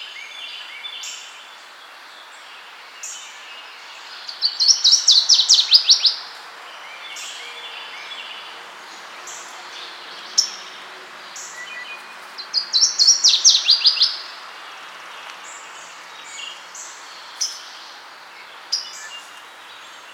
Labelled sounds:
Northern Waterthrush (Parkesia noveboracensis)